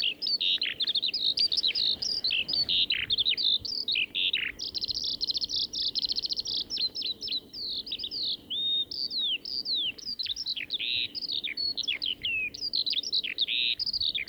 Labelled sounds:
Eurasian Skylark (Alauda arvensis)
- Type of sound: song